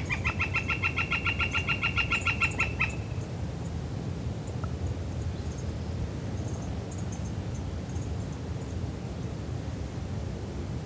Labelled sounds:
Northern Flicker (Colaptes auratus)
- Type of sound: call